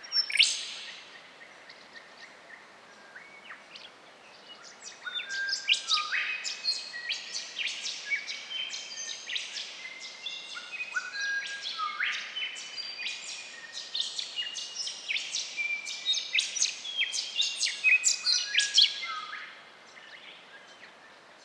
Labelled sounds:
Rufous Songlark (Cincloramphus mathewsi)